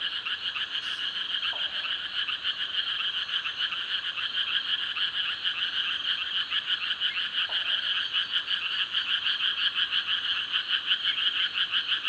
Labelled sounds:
Broad-palmed Frog (Litoria latopalmata)
- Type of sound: advertisement call